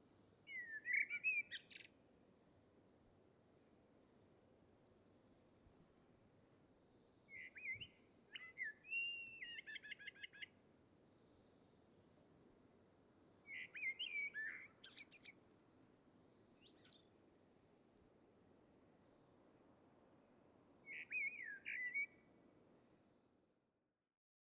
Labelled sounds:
Common Blackbird (Turdus merula)
- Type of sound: song